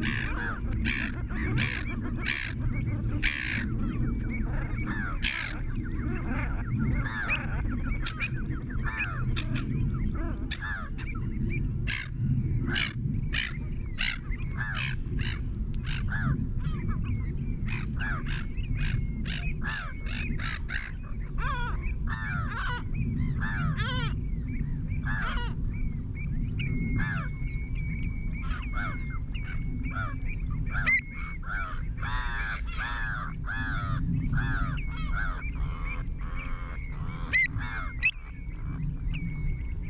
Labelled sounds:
Black-headed Gull (Chroicocephalus ridibundus)
- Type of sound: call